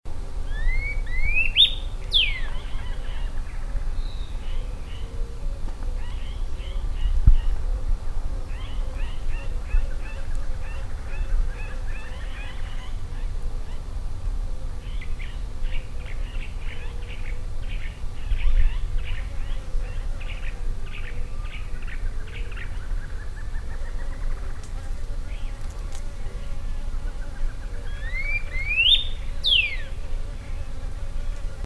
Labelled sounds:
Pale-bellied Mourner (Rhytipterna immunda)
- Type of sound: song
- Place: Left bank Tocantins river, Porto Nacional - TO, Brazil
- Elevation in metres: 260
- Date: 2011-08-14 07:31
- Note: Recorded in a dry forest with sandy soil (campinarana) nearby Tocantins river, Lajeado dam. See Rev. Bras. Ornitol 20(2), 33-41, 2012